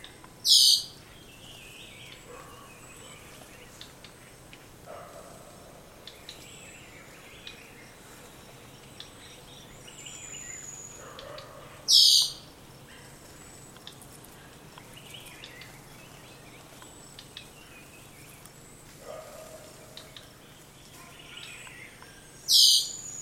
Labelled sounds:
Blue Whistling Thrush (Myophonus caeruleus)
- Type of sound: call
- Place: Kaeng Krachan National Park, Ban Krang, KM 15-18, Phetchaburi, Thailand
- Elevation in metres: 320
- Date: 2013-12-10 12:00